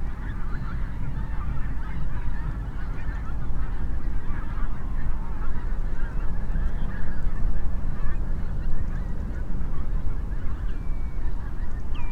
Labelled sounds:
Pink-footed Goose (Anser brachyrhynchus)